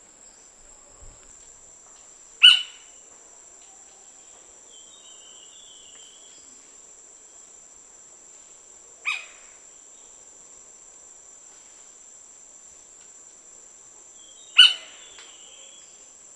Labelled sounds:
Hooded Pitta (Pitta sordida)